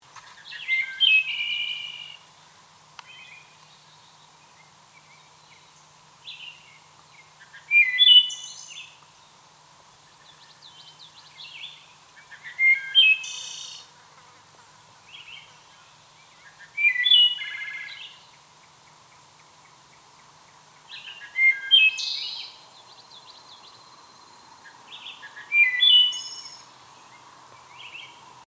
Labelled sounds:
Wood Thrush (Hylocichla mustelina)
- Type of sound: song
- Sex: male
- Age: adult
- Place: Tama (near Burlington), Des Moines, Iowa, United States
- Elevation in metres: 220
- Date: 2020-07-29 16:00
- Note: About 15m away in deciduous woodland